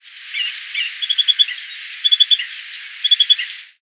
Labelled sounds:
Black Rail (Laterallus jamaicensis)
- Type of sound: call, song, alternative call
- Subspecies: salinasi
- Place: Tranque La Cadellada, Batuco, Región Metropolitana, Chile
- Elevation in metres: 500
- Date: 2017-07-16 19:00